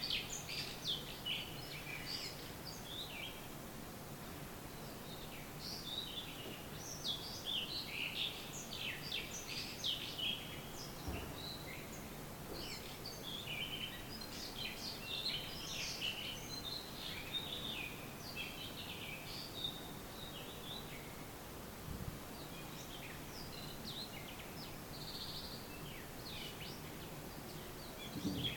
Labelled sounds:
Blue Rock Thrush (Monticola solitarius)
- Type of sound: song